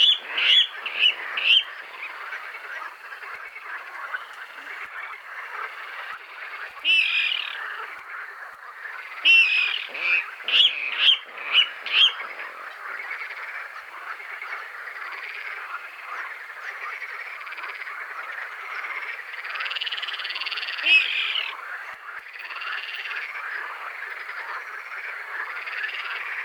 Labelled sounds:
Water Rail (Rallus aquaticus)
- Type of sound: call